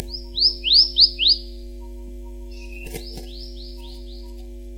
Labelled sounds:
Scarlet Minivet (Pericrocotus speciosus)
- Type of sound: call
- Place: Nam Kading, Laos
- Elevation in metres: 500
- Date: 2015-02-02 08:30